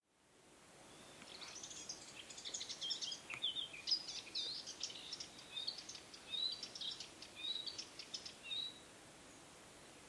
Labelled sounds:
Subalpine Warbler (Sylvia cantillans)
- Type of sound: song
- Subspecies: albistriata
- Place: Opština Herceg Novi, Montenegro
- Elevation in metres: 50
- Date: 2017-04-23 08:30